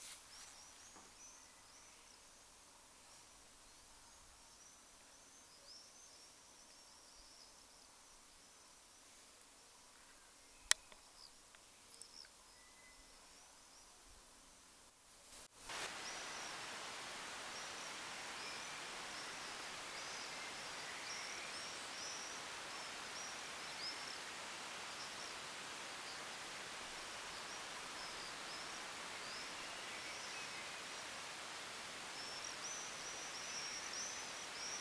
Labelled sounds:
Common Swift (Apus apus)